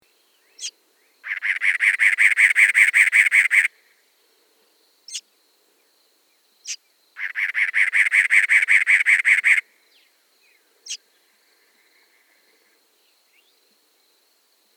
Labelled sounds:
Cactus Wren (Campylorhynchus brunneicapillus)
- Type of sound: call, song
- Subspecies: couesi
- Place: Blue Creek, Big Bend Naitonal Park, Brewster Co., Texas, United States
- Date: 2009-05-17 07:50